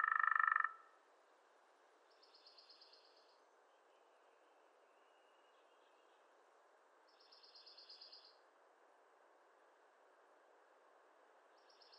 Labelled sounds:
Hairy Woodpecker (Leuconotopicus villosus)
- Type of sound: drumming